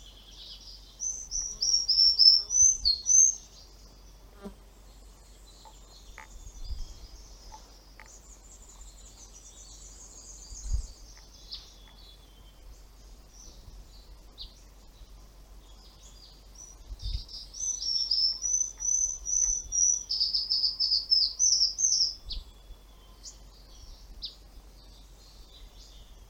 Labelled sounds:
White-gorgeted Flycatcher (Anthipes monileger)
- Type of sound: song